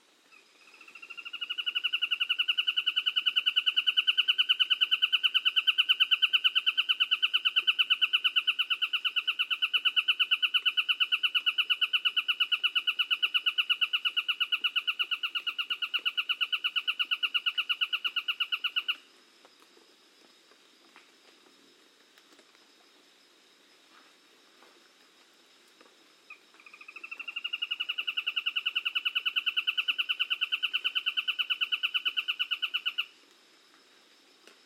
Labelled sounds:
Narino Tapaculo (Scytalopus vicinior)
- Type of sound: song
- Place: Las Tangaras, Choco, Colombia
- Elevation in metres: 1700
- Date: 2017-01-10 07:00